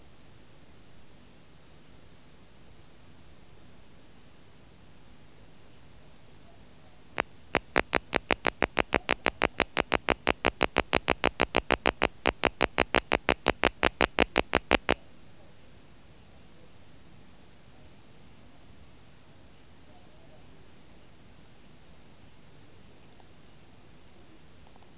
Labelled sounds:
Poecilimon izmirensis
- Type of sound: calling song